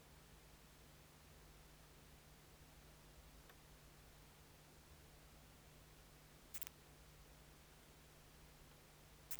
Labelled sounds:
Calabrian Speckled Bush-cricket (Leptophyes calabra)
- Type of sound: calling song
- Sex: male
- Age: adult
- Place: (Calabria) Mte. Tiriolo, above Tiriolo, 854m, 19VI2010, loc1, Italy
- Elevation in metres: 854
- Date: 2010-07-23 20:28
- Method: studio recording
- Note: Specimen 2